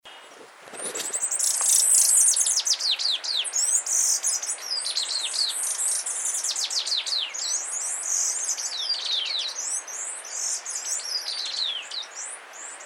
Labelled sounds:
Cuzco Brushfinch (Atlapetes canigenis)
- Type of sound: call, duet, song, pair duet chatter
- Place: San Luis, Abra Malaga, Cusco dept., Peru
- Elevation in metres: 2900
- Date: 2014-07-10 12:30